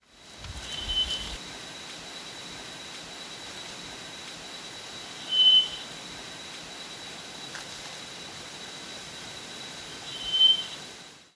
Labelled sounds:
Rufous-winged Philentoma (Philentoma pyrhoptera)
- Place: Krung Ching, Khao Luang National Park, Thailand
- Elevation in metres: 260
- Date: 2023-01-31 08:00